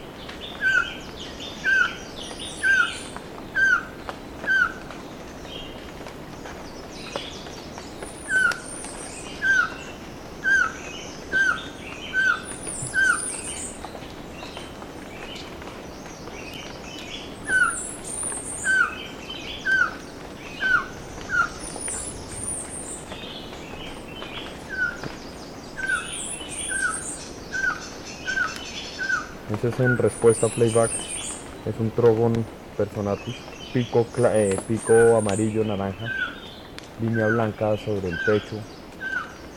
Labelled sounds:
Masked Trogon (Trogon personatus)